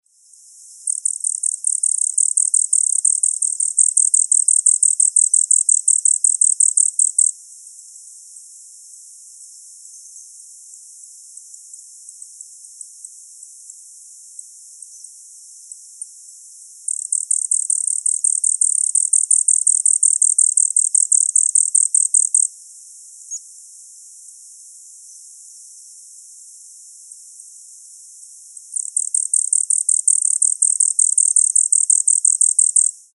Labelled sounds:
Gilded Sapphire (Hylocharis chrysura)
- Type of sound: song
- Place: Argentina Otamendi, Campana, Buenos Aires, Argentina
- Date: 2001-11-22